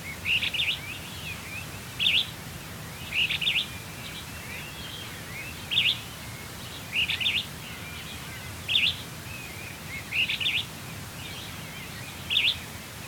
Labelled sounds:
White-crested Elaenia (Elaenia albiceps)
- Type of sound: dawn song